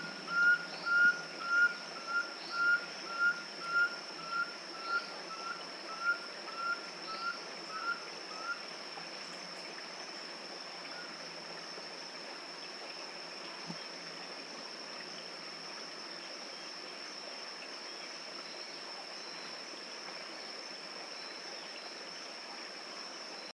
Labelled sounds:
Uniform Crake (Amaurolimnas concolor)
- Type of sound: song